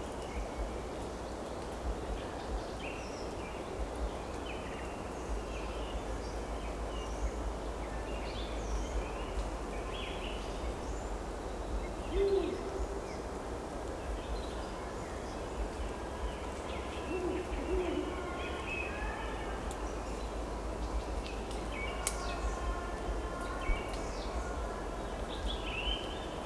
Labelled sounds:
Ural Owl (Strix uralensis)